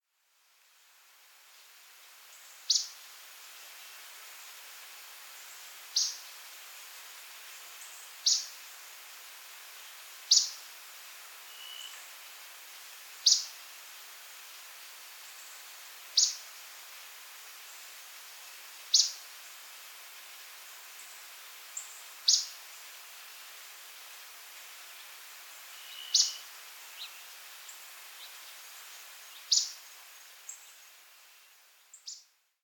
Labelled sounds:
Acadian Flycatcher (Empidonax virescens)
- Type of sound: call
- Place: Skidaway Island, Chatham County, GA USA, United States
- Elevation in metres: 0
- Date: 2020-10-09 18:30
- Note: Somewhat distant, and a late date for this location. The bird was heard in trees hanging over a small freshwater lagoon. There is a distinct difference between the 'call/song' of the species in spring and the 'whit' sound during fall migration